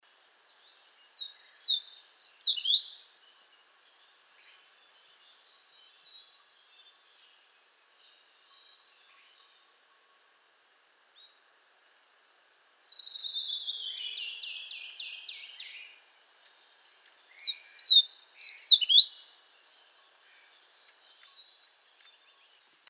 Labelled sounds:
Fan-tailed Warbler (Basileuterus lachrymosus)
- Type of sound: song
- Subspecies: tephrus
- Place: Rancho Santa Barbara, Sonora, Mexico
- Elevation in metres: 1000
- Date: 2018-05-12 08:08
- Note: Arroyo Santa Barbara; moving rapidly 1-2m up in shrubbery in big boulder piles in arroyo